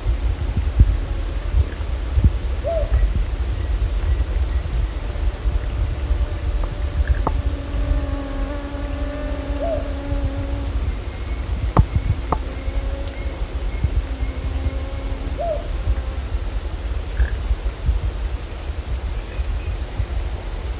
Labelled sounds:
Jocotoco Antpitta (Grallaria ridgelyi)
- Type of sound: call